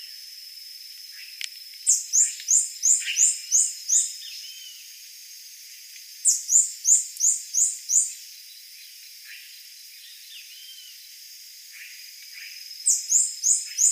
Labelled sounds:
White-chinned Sapphire (Chlorestes cyanus)
- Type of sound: song